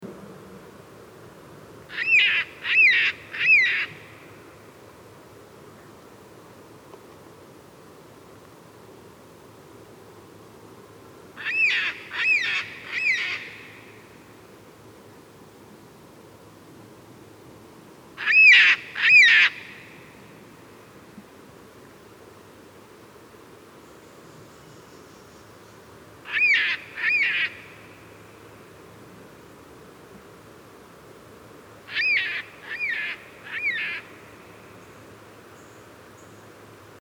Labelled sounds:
Yellow-tailed Black Cockatoo (Zanda funerea)
- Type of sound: flight call
- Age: adult
- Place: Latrobe, Latrobe Council, Tasmania, Australia
- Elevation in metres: 10
- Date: 2020-06-02 09:30